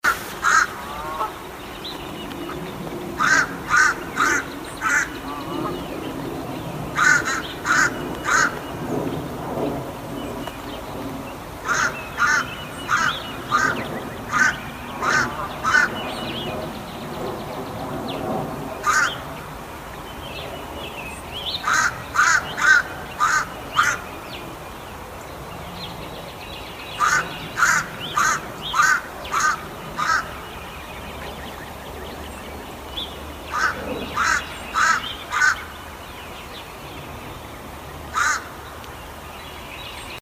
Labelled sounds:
Fish Crow (Corvus ossifragus)
- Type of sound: call
- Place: Lake Accotink Park, Fairfax County, Virginia, United States
- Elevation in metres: 60
- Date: 2017-03-08 08:00